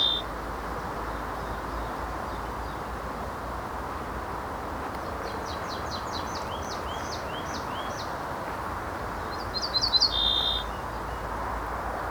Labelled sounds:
Ortolan Bunting (Emberiza hortulana)
- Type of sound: song